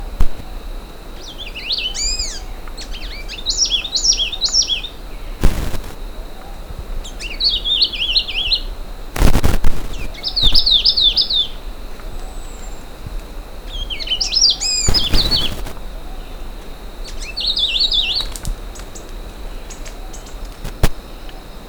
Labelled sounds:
Sulawesi Leaf Warbler (Phylloscopus nesophilus)
- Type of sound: song
- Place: Batui, Banggai Regency, Central Sulawesi, Indonesia
- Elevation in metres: 1800
- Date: 2013-12-13 10:00